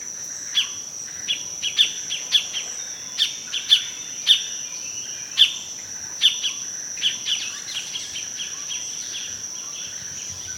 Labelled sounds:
Superb Sunbird (Cinnyris superbus)
- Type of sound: call
- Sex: male
- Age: adult
- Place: Djomo, Bayanga, Sangha-Mbare, Central African Republic
- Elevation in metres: 380
- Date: 2021-02-03 08:00